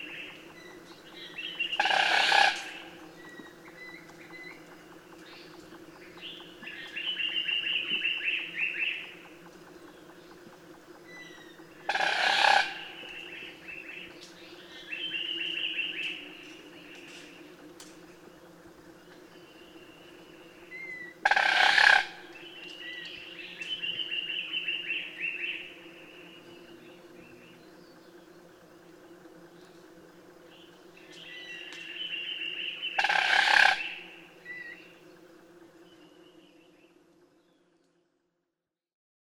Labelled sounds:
African Broadbill (Smithornis capensis)
- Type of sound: wingnoise